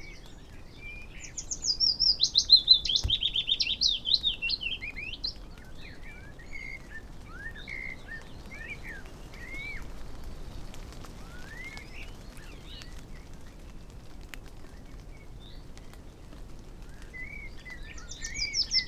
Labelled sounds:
Willow Warbler (Phylloscopus trochilus)
- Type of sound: song